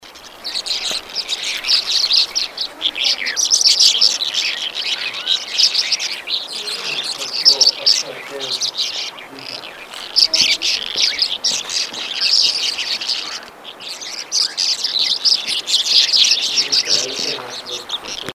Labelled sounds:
Nepal House Martin (Delichon nipalense)
- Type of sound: call
- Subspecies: nipalense
- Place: Sengor, Bhutan
- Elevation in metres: 3000
- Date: 2012-11-17 08:00
- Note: A large group coming and going from a large colony on a rocky overhang above the road. At least 100+ birds here gathering at the colony and over the steep valley to forage for the day. Not soon after this recording they had all gathered in a large cloud over the valley for the day